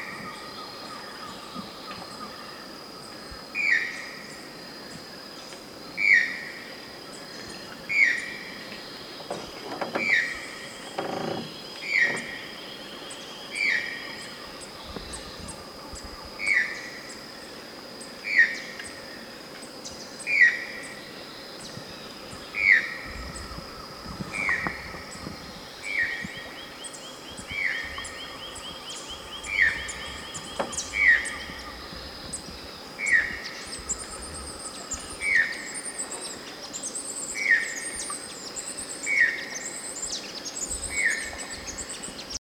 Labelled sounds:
Channel-billed Toucan (Ramphastos vitellinus)
- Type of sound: song